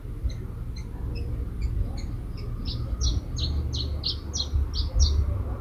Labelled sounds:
Canary Islands Chiffchaff (Phylloscopus canariensis)
- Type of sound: song
- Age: adult
- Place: El Velo (near La Orotava), Santa Cruz de Tenerife, Canarias, Spain
- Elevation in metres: 1000
- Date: 2022-06-12 18:00